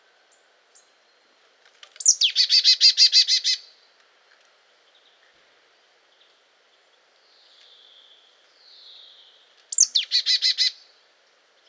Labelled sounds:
Marsh Tit (Poecile palustris)
- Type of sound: call
- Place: Oberhavel (near Stechlin), Brandenburg, Germany
- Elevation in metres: 70
- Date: 2021-08-01 08:25
- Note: bird came to a feeder; about 2m away; Tascam DR-100 MKiii + 40cm parabola; wav: 48 kHz 24 bit; 12s; mp3: 320 kbps; HP 1000 Hz 12 dB; 12s